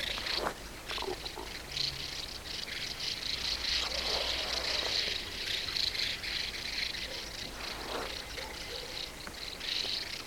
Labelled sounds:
Siberian House Martin (Delichon lagopodum)